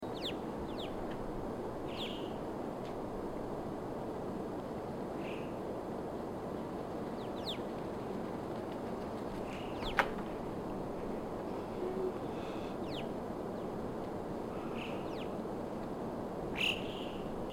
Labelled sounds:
Alpine Chough (Pyrrhocorax graculus)
- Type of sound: call
- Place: Lauterbrunnen, Interlaken, Bern, Switzerland
- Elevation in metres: 1600
- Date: 2019-12-25 08:45